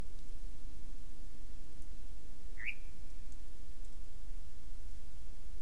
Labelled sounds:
European Nightjar (Caprimulgus europaeus)
- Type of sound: flight call
- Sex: male
- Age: adult
- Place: Bishops Wood, near Chipnall, Shropshire/Staffordshire, England, United Kingdom
- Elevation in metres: 140
- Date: 2020-06-09 23:00